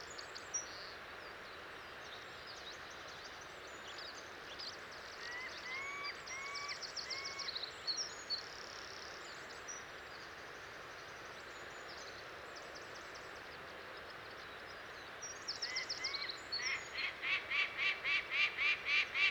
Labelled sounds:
Peregrine Falcon (Falco peregrinus)
- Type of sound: call